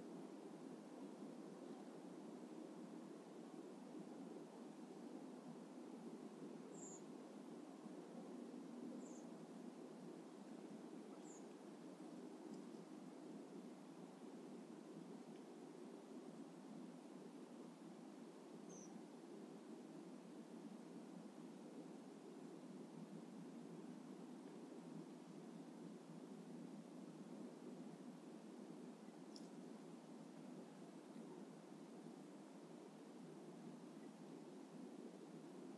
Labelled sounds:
Redwing (Turdus iliacus)
- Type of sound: call